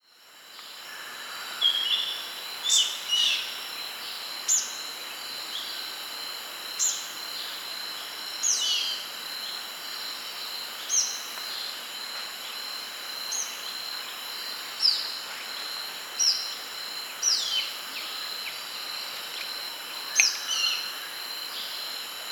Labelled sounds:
Streaked Bulbul (Ixos malaccensis)
- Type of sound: begging call
- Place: Kubah National Park, waterfall trail, Sarawak, Malaysia
- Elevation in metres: 300
- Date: 2018-06-25 07:39
- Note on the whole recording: Two juveniles begging for food from an adult. They looked pretty much ready to fledge